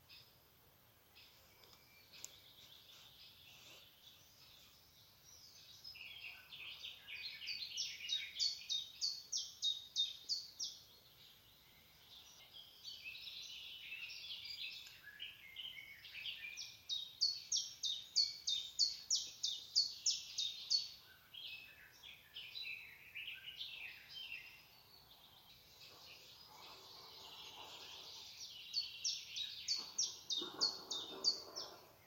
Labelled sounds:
Common Chiffchaff (Phylloscopus collybita)
- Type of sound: song